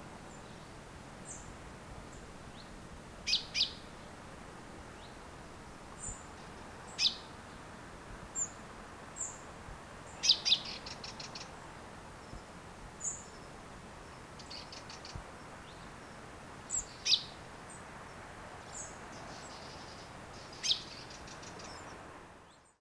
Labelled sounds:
Common Chaffinch (Fringilla coelebs)
- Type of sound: call